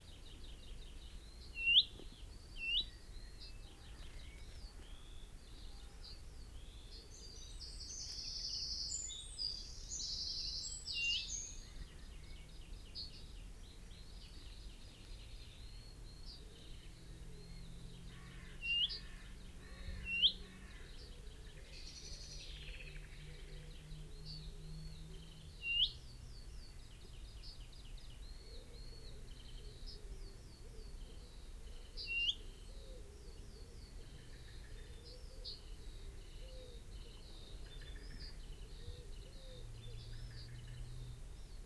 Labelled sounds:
Willow Warbler (Phylloscopus trochilus)
- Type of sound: call
- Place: Ryedale District (near West Lutton), North Yorkshire, England, United Kingdom
- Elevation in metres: 100
- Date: 2016-06-19 07:18